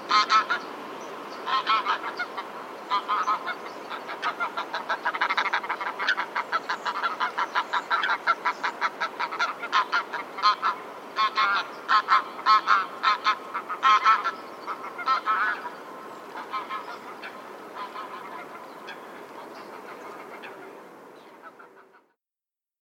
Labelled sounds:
Greylag Goose (Anser anser)